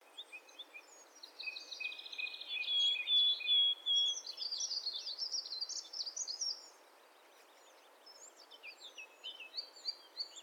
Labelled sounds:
Willow Tit (Poecile montanus)
- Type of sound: song
- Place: Gemeinde Sonntag (near Raggal), Bludenz, Vorarlberg, Austria
- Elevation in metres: 1600
- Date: 2018-05-05 07:45
- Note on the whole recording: at (0:20.3) Song Thrush seems to imitate Willow Tit (Poecile montanus) and at (0:36.8) also Ring Ouzel (Turdus torquatus)